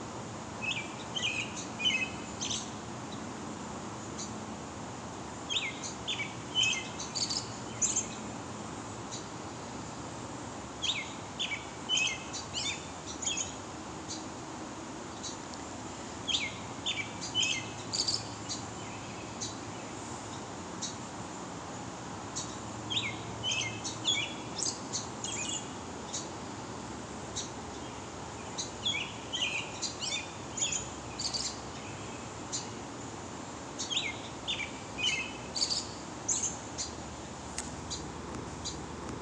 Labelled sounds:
American Robin (Turdus migratorius)